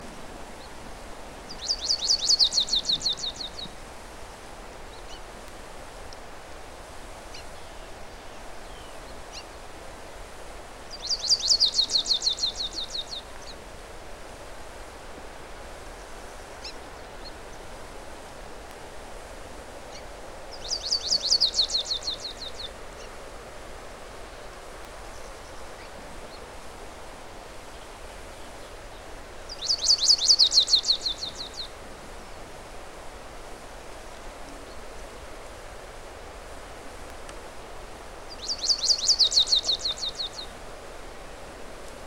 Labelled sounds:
Stripe-tailed Yellow Finch (Sicalis citrina)
- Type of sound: song
- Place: Gran Sabana northern side, Bolivar, Venezuela
- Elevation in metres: 1100
- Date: 2002-07-29 09:30
- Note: ID certainty 100%. (Archiv. tape 155 side B track 25 seq. A)